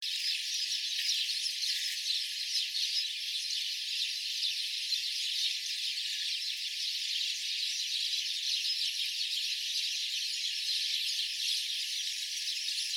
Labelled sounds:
Spanish Sparrow (Passer hispaniolensis)
- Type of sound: call, noise of nesting colony
- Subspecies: transcaspicus
- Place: Kyzyltepa District, Navoiy Province, Uzbekistan
- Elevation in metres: 240
- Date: 2014-05-07 14:30